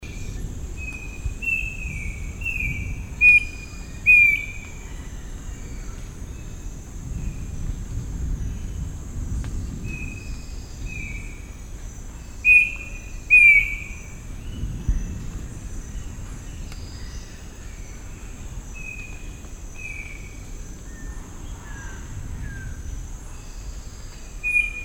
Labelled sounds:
Chestnut-backed Antbird (Poliocrania exsul)
- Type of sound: song
- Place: Amigos de Osa, Piro, Peninsula de Osa, Puntarenas, Costa Rica
- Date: 2009-06-28